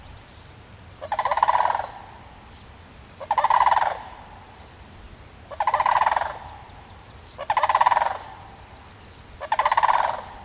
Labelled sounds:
Sandhill Crane (Antigone canadensis)
- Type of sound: call
- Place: Milton, Halton Regional Municipality, Ontario, Canada
- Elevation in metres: 320
- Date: 2017-07-15 10:05